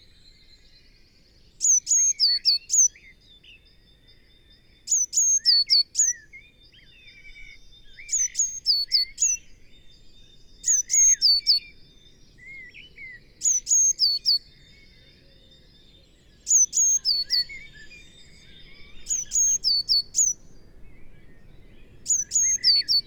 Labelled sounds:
Eurasian Blue Tit (Cyanistes caeruleus)
- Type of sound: song